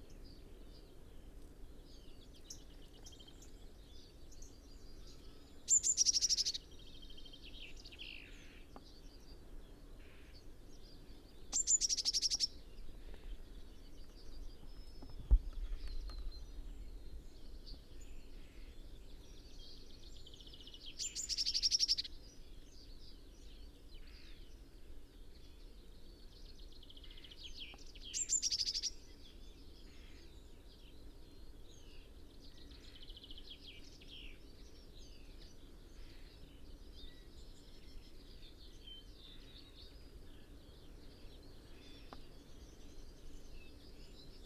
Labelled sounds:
Eurasian Blue Tit (Cyanistes caeruleus)
- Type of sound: call